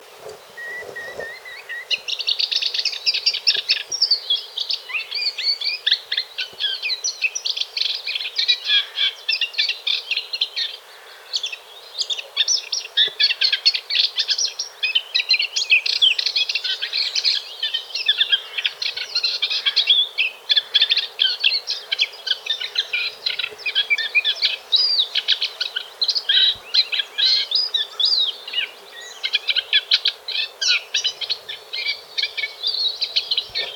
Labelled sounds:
Moustached Warbler (Acrocephalus melanopogon)
- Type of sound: song
- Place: Celle (near Hermannsburg), Niedersachsen, Germany
- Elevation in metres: 60
- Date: 2016-04-17 09:04
- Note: Some noise reduction and low cut at 400Hz. Bird in reed, ca. 50cm above ground, hard to detect, seen two days later, stood in the region for about 4 days